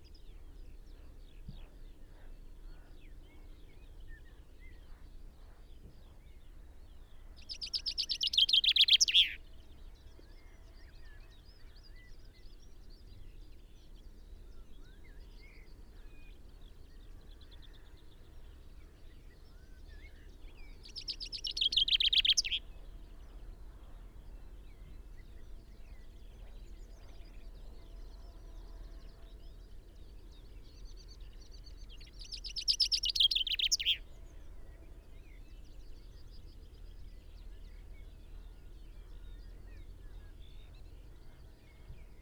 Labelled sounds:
Common Chaffinch (Fringilla coelebs)
- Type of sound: song